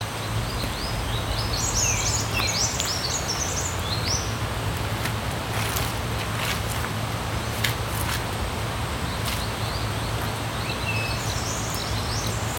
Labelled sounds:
Orange Minivet (Pericrocotus flammeus)
- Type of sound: call, song
- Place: Vythiry (near Kunnathidavaka), Wayanad, Kerala, India
- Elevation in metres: 800
- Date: 2019-09-01 08:00
- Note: Three birds chasing around in the canopy singing, probably courtship display